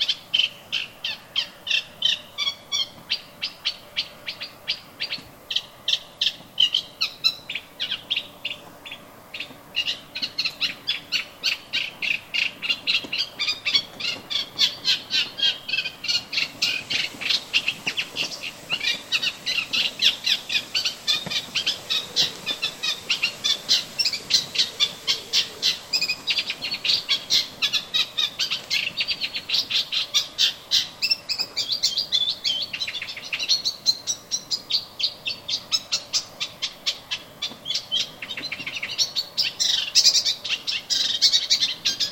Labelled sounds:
Eurasian Reed Warbler (Acrocephalus scirpaceus)
- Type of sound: song